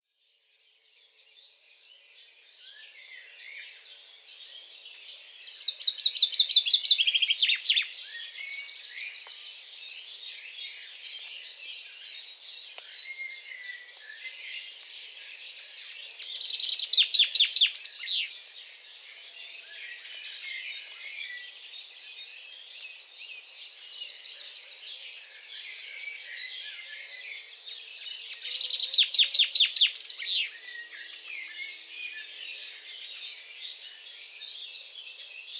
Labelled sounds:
Common Chaffinch (Fringilla coelebs)
- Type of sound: song
- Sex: male
- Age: adult
- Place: Paimpont, la Roncière, France
- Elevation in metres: 180
- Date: 2023-06-18 05:59
- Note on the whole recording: In a piece of forest, will be soon shave to crop corn